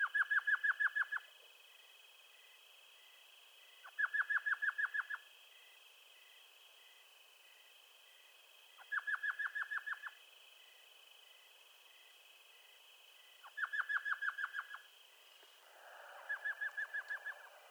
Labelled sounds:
Elf Owl (Micrathene whitneyi)
- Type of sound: song